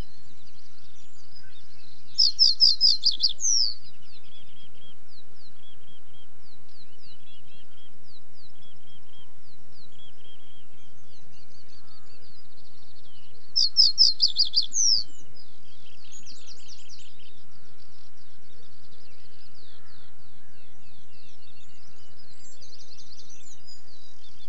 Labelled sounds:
Common Reed Bunting (Emberiza schoeniclus)
- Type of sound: song